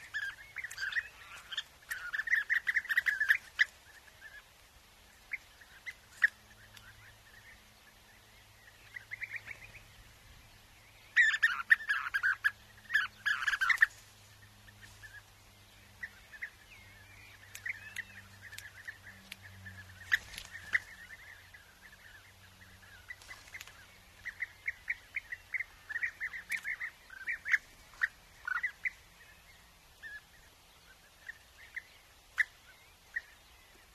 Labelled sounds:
European Bee-eater (Merops apiaster)